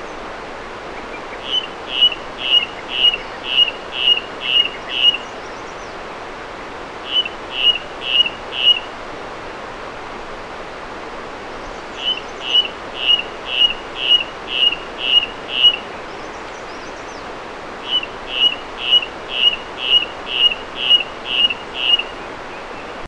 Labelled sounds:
Sichuan Bush Warbler (Locustella chengi)
- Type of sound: song